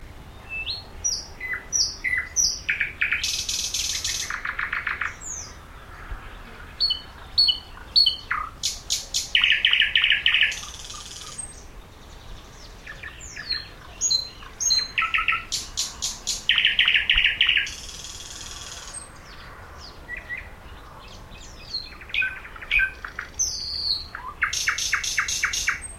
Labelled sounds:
Thrush Nightingale (Luscinia luscinia)
- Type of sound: song
- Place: Ostvorpommern (near Anklam), Mecklenburg-Vorpommern, Germany
- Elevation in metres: 0
- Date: 2014-05-30 20:30